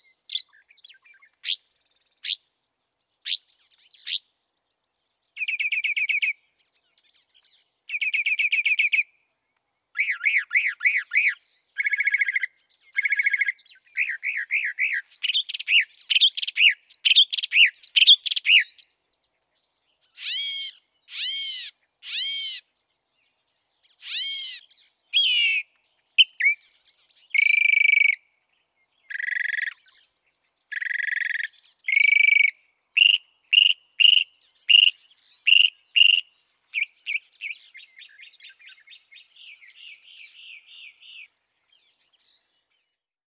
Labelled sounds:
Northern Mockingbird (Mimus polyglottos)